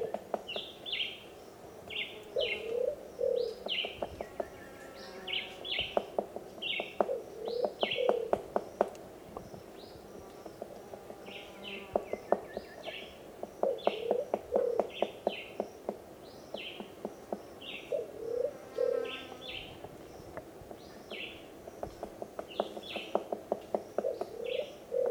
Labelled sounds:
White-crowned Pigeon (Patagioenas leucocephala)
- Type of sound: song